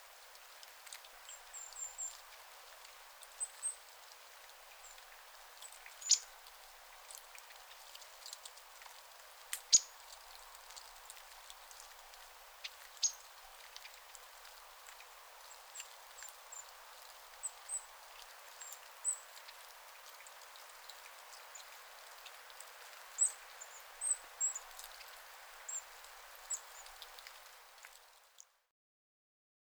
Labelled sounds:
Marsh Tit (Poecile palustris)
- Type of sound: call